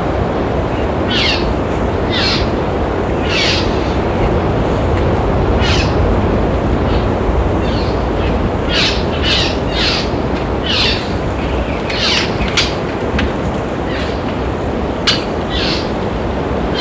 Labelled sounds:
Pitcairn Reed Warbler (Acrocephalus vaughani)
- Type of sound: song